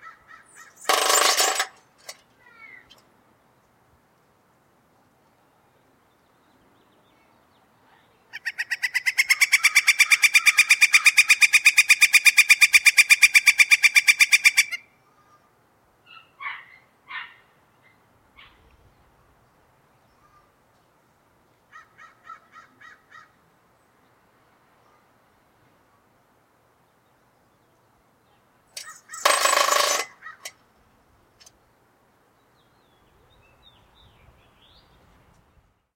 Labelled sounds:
Northern Flicker (Colaptes auratus)